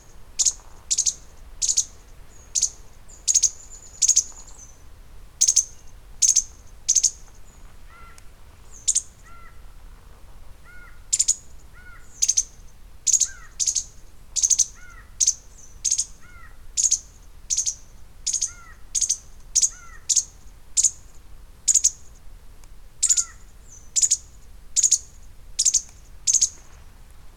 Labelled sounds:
Olive Spinetail (Cranioleuca obsoleta)
- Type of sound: call